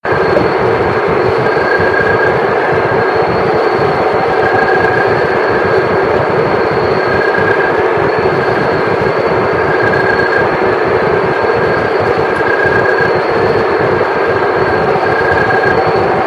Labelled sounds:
Middle American Screech Owl (Megascops guatemalae)
- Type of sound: song
- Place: Arroyo Santa Barbara, Reserva Monte Mojino, Sonora, Mexico
- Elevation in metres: 800
- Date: 2014-12-13 21:00
- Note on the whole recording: Amplified, high and low pass filters. Pair was heard upslope from us while we camped overnight in the canyon. Very low tremolo, like a shorter and lower pitched version of Lesser Nighthawk song. Probably same male as XC265358